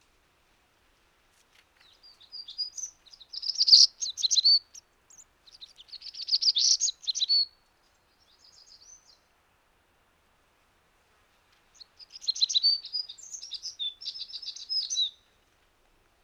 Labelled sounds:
Hermit Warbler (Setophaga occidentalis)
- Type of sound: song